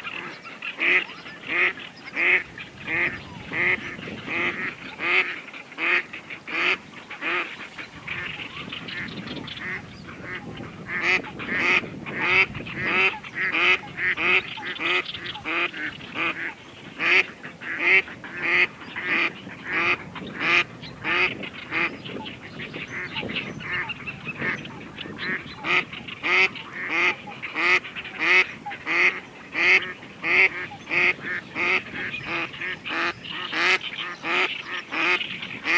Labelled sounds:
Eastern Spot-billed Duck (Anas zonorhyncha)
- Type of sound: call